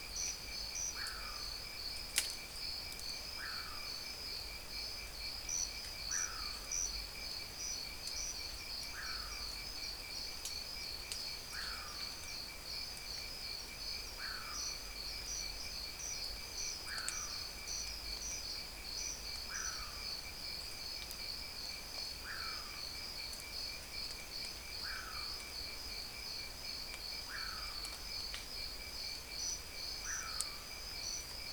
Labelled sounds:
Ocellated Poorwill (Nyctiphrynus ocellatus)
- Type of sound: song